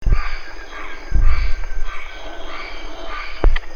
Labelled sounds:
Curl-crested Aracari (Pteroglossus beauharnaisii)
- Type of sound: call
- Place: Ramal Seringal Cachoeira, Xapuri, Acre, Brazil
- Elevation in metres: 260
- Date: 2013-06-24 15:00